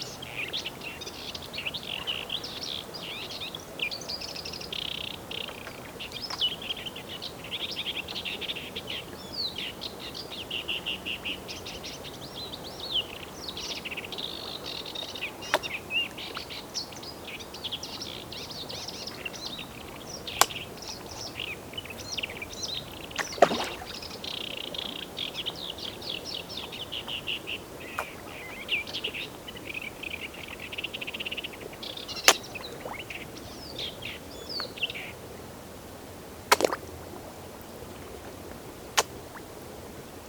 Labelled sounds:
Paddyfield Warbler (Acrocephalus agricola)
- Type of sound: song